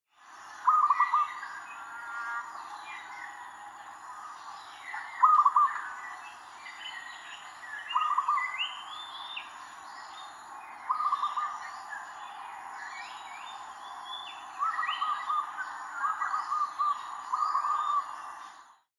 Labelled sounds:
Zebra Dove (Geopelia striata)